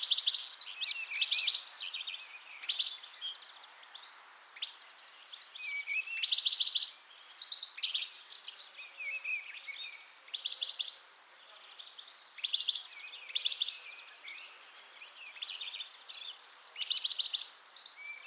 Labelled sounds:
European Goldfinch (Carduelis carduelis)
- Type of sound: song
- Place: Rochegude, Drôme, Auvergne-Rhône-Alpes, France
- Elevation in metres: 140
- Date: 2019-05-10 10:00
- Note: One from a group of birds singing from within a tree in the village. Distance: ~3m Edits: -12dB high-pass filter at 1400Hz Equipment: Sennheiser ME66/K6, Rycote Windjammer, Tascam DR-05